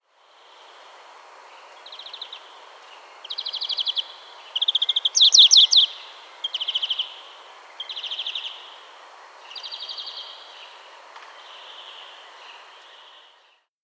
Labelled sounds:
European Greenfinch (Chloris chloris)
- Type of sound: subsong
- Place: Stockholm, Stockholm Municipality, Stockholms län, Sweden
- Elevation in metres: 40
- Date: 2020-05-20 05:00